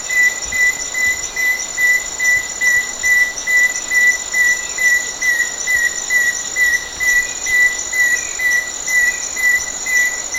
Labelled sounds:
Black-crowned Antpitta (Pittasoma michleri)
- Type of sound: song
- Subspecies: zeledoni
- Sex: male
- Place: Selva Bananito, Limón, Costa Rica
- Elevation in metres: 70
- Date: 2021-10-15 06:45
- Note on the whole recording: Same individual as XC694954. I missed approximately the first 5 seconds of the song. This vocalization was given after a long bout of the chattering call. The bird flew from its low perch, where it had been giving the chatter call, down to the ground before beginning to sing. We were unable to observe the bird while it was singing. Note the change in frequency and note shape at 0:34. Habitat: tall, old growth forest in hilly terrain. Light filtering applied to mitigate insect noise and bring the target vocalization forward